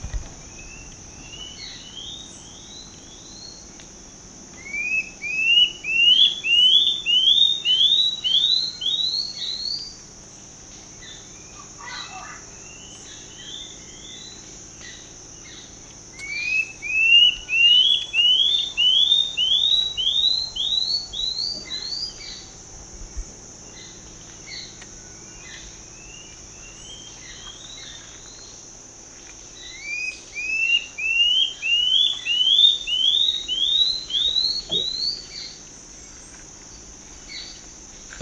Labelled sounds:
Common Scale-backed Antbird (Willisornis poecilinotus)
- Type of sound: song
- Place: Itenez, Beni Department, Bolivia
- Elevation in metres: 280
- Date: 2020-10-29 11:00
- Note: I am not sure about the Royal Flycatcher in the background